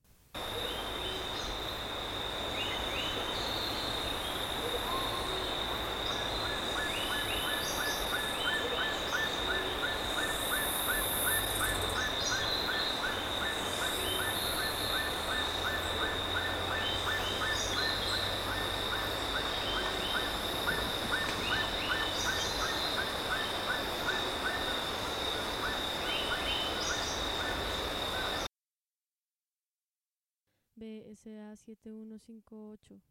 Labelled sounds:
Cauca Guan (Penelope perspicax)
- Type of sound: call
- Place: Reserva Bremen, Buenavista, Quindío, Colombia
- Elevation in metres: 1750
- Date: 2001-11-01